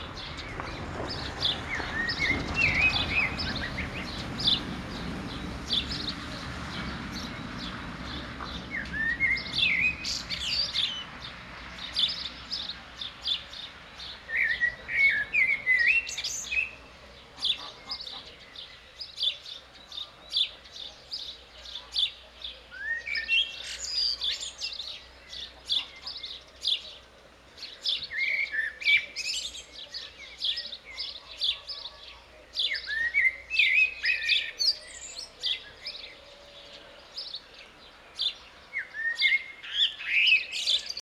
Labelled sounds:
House Sparrow (Passer domesticus)
- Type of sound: call